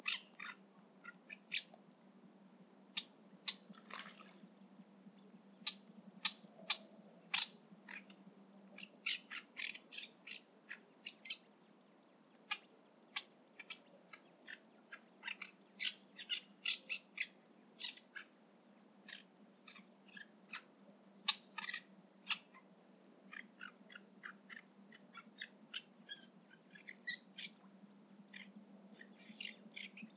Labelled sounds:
Great Reed Warbler (Acrocephalus arundinaceus)
- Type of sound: call, subsong
- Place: Oder-Spree (near Spreenhagen), Brandenburg, Germany
- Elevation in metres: 40
- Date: 2021-08-08 05:12